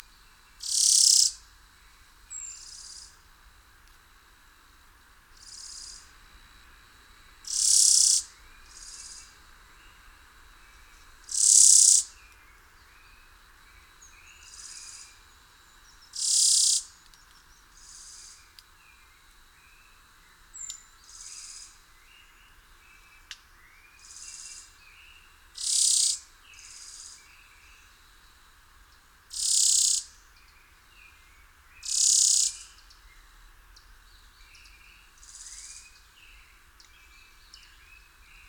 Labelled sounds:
Crescent-chested Warbler (Oreothlypis superciliosa)
- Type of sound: song
- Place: Mex DF entrance Desierto de los Leones, Mexico
- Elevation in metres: 2900
- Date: 2018-05-27 10:00
- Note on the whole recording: wildtronics mono amplified Tascam DR05 Audacity normalize -2 db and Aufilter